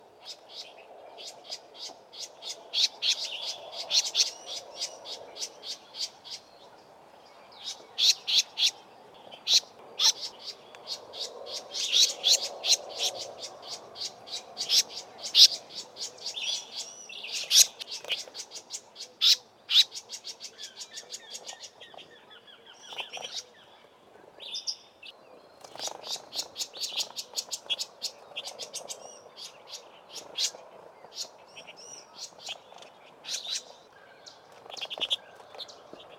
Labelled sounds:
Greater Double-collared Sunbird (Cinnyris afer)
- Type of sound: song
- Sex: male
- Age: adult
- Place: Makana Local Municipality (near Makhanda), Western District, Eastern Cape, South Africa
- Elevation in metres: 420
- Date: 2022-03-26 07:00
- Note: Males and female Greater Double-collared Sunbirds flitting around from flower to flower drinking nectar at a large stand of Leonotis leonurus flowers very early in the morning on an overcast day